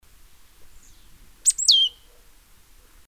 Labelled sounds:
Great Tit (Parus major)
- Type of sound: alarm call
- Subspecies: major
- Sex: male
- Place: Białowieża Forest, Poland
- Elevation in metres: 150
- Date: 2010-12-18 10:00
- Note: on the beginning in the background real Marsh Tit, situation near feeder